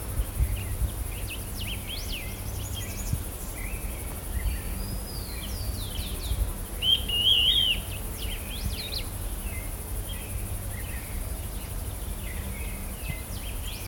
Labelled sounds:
Stripe-backed Antbird (Myrmorchilus strigilatus)
- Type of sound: duet